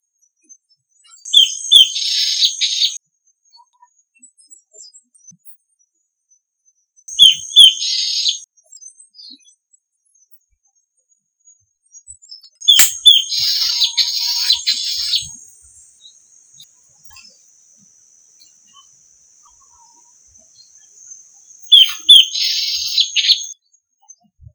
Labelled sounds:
Klages's Antbird (Drymophila klagesi)
- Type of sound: aberrant, song
- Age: adult
- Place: Agua Linda SSL, Falcón, Venezuela
- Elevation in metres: 650
- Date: 2021-04-21 08:00
- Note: Grabada en Agua Linda Sierra San Luis, Falcón Venezuela